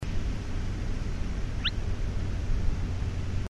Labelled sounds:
Spotted Crake (Porzana porzana)
- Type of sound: nocturnal flight call
- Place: Nationalparkzentrum Wattenmeer (near Cuxhaven), Niedersachsen, Germany
- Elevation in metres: 10
- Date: 2023-06-09 00:30